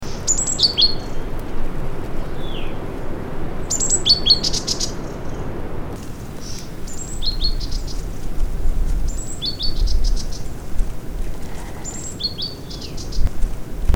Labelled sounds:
Green-backed Tit (Parus monticolus)
- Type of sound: call
- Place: Eaglenest Wildlife Sanctuary, Arunachal Pradesh, India
- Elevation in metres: 2800
- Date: 2012-04-22 07:30
- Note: Natural calls. Two cuts pasted together